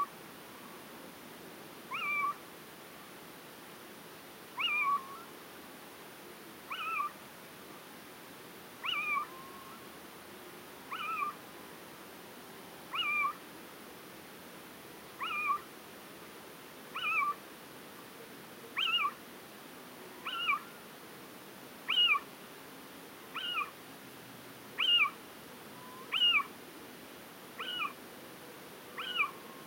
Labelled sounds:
Little Owl (Athene noctua)
- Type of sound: call